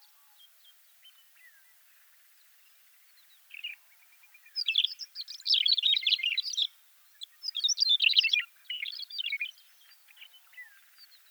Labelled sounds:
Thick-billed Longspur (Rhynchophanes mccownii)